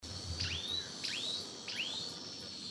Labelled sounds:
Black-capped Foliage-gleaner (Philydor atricapillus)
- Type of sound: call
- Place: Jardim Melvi, Praia Grande, São Paulo, Brazil
- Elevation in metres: 10
- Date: 2016-12-28 07:30